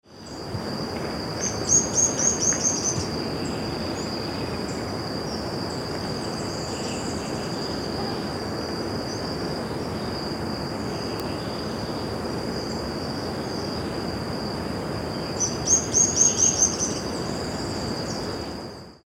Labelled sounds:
Stripe-crowned Spinetail (Cranioleuca pyrrhophia)
- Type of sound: song
- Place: Argentina Jujuy: PN Calilegua: Aguas Negras, Argentina
- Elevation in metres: 600
- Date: 2000-02-24 07:05